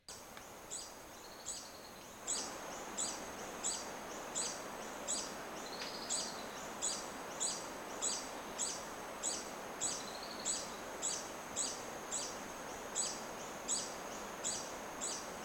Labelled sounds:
Great-billed Hermit (Phaethornis malaris)
- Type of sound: song
- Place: Huila, San Agustin, Colombia
- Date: 1990-12-18